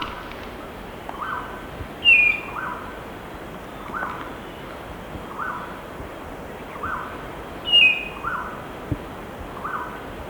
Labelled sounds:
Silver-breasted Broadbill (Serilophus lunatus)
- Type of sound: call
- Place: Bach Ma National Park, Vietnam
- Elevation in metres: 1000
- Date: 2000-04-26